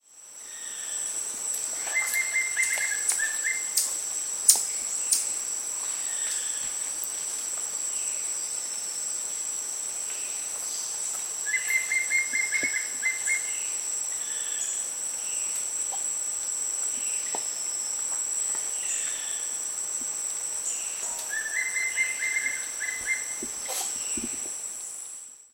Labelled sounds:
Wing-barred Piprites (Piprites chloris)
- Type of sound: song
- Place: Montsinéry, sentier du bagne des Annamites, French Guiana
- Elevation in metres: 20
- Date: 2019-07-29 11:00